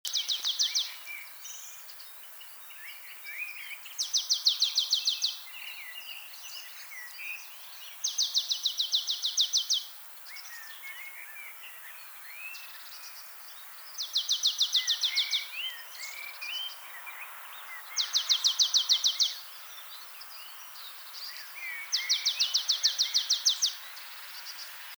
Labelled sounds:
Marsh Tit (Poecile palustris)
- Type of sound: song
- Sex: male
- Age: adult
- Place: Egelsee, hi. Toteisloch, b. Memming (near Hofstetten), Landsberg am Lech, Oberbayern, Bayern, Germany
- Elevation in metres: 650
- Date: 2014-04-01 08:06